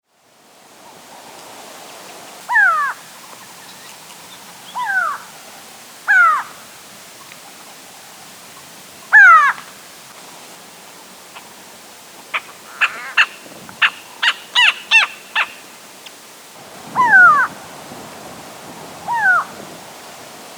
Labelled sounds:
Grey Go-away-bird (Crinifer concolor)
- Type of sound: call
- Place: Vaalkop Dam, Bird Sanctuary section, North West, South Africa
- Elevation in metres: 1000
- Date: 2016-07-03 08:30
- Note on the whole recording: A composite clip, with various cuts of calls from the same group of go-away-birds communicating in dry Combretum woodlands